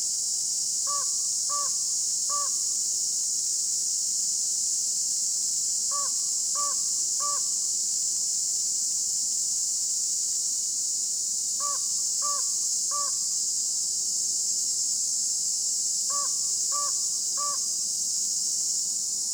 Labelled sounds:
Slaty-legged Crake (Rallina eurizonoides)
- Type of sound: song